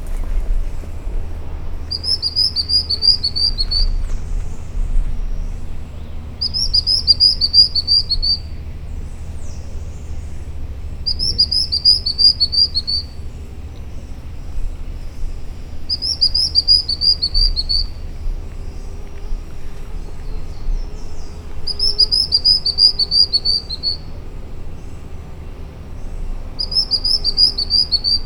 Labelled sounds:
White-bibbed Antbird (Myrmoderus loricatus)
- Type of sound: song